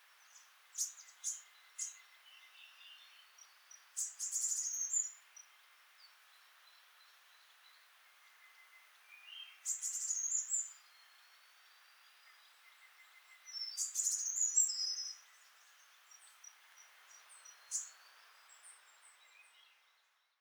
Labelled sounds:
Black-throated Sunbird (Aethopyga saturata)